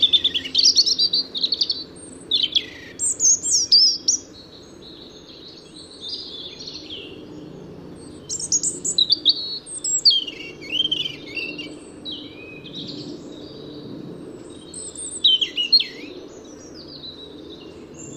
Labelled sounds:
European Robin (Erithacus rubecula)
- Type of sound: song